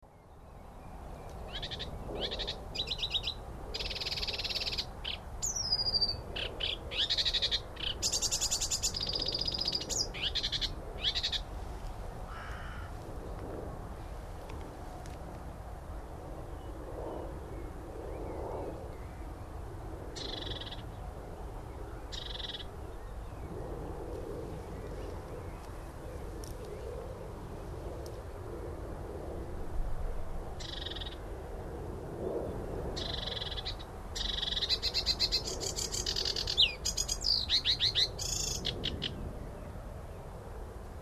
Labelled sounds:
Sedge Warbler (Acrocephalus schoenobaenus)
- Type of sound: song
- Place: Send, Surrey, England, United Kingdom
- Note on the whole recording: Part one of song